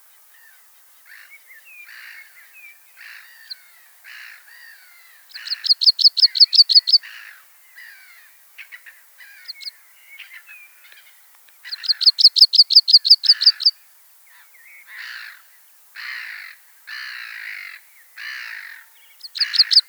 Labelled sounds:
Meadow Pipit (Anthus pratensis)